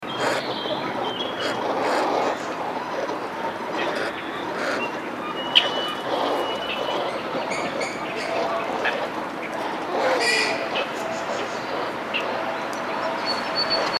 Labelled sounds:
Freckled Duck (Stictonetta naevosa)
- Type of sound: call
- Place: Lake Wendouree, Ballarat City, Victoria, Australia
- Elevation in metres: 440
- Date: 2015-10-16 15:06